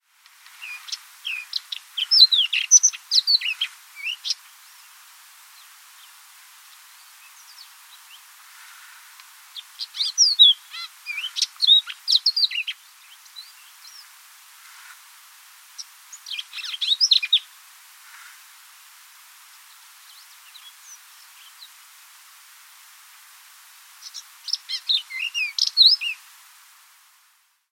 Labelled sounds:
Sabota Lark (Calendulauda sabota)
- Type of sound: song
- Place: Carlisle Bridge, Grahamstown, Western District, Eastern Cape, South Africa
- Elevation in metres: 460
- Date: 2016-12-05 10:38